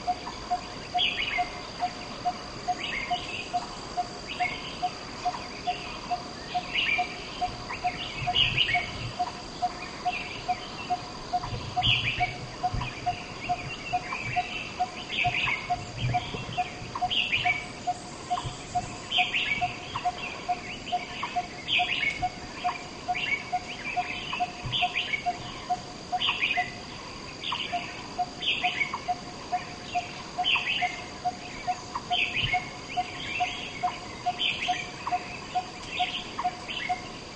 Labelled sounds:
Coppersmith Barbet (Psilopogon haemacephalus)
- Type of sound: song